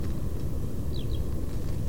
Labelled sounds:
Eurasian Skylark (Alauda arvensis)
- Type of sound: flight call, nocturnal flight call
- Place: Great Britain (near Hunmanby), North Yorkshire, England, United Kingdom
- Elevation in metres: 60
- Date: 2021-02-06 01:49